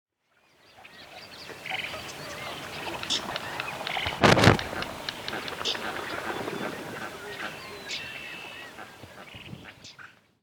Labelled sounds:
Yellow Rail (Coturnicops noveboracensis)
- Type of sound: song
- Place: Monte Vista NWR, Rio Grande Co., Colorado, United States
- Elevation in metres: 2300
- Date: 2022-07-23 6:05